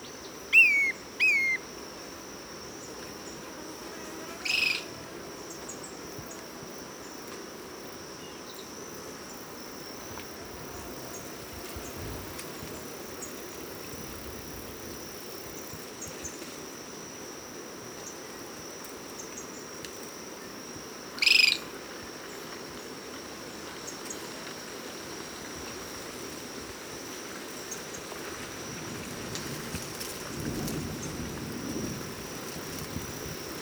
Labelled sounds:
Pale-edged Flycatcher (Myiarchus cephalotes)